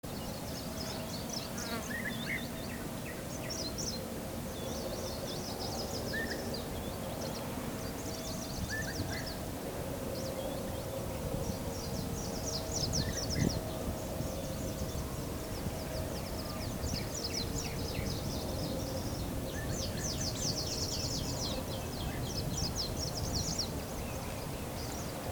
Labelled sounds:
Greenish Warbler (Phylloscopus trochiloides)
- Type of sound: song
- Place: Shieli District, Kyzylorda Province, Kazakhstan
- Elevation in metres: 140
- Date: 2014-05-02 08:30